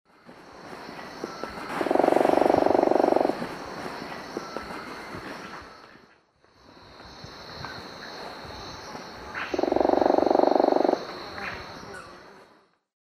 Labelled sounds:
Scaly-breasted Woodpecker (Celeus grammicus)
- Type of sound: drum
- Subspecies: verreauxii
- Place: Napo: Between Tena and Archidona, Ecuador
- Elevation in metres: 535